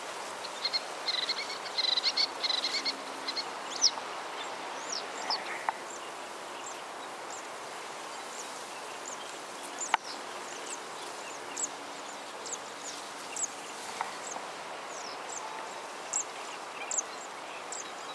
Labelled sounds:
Western Yellow Wagtail (Motacilla flava)
- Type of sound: flight call
- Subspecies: cinereocapilla
- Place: Baix Llobregat (near El Prat de Llobregat), Barcelona, Cataluña, Spain
- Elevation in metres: 0
- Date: 2019-06-10 16:52